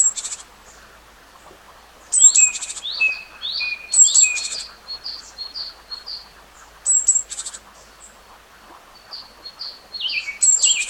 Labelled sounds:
Great Tit (Parus major)
- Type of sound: call